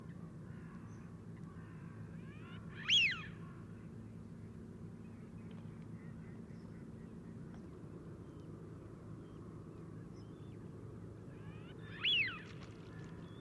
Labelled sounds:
Eurasian Wigeon (Mareca penelope)
- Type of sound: call
- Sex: male
- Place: Izumi-shi, Kagoshima-ken, Japan
- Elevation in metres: 0
- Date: 2015-01-25 11:30